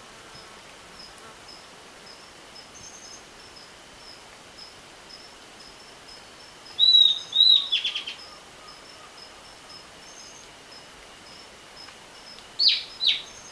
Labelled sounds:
Dot-winged Antwren (Microrhopias quixensis)